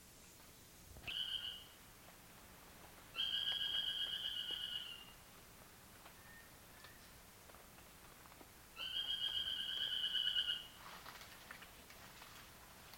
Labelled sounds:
Narino Tapaculo (Scytalopus vicinior)
- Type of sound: song
- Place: Reserva Natural Cerro El Ingles, Valle del Cauca, Colombia
- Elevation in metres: 2100
- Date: 2011-03-11 08:00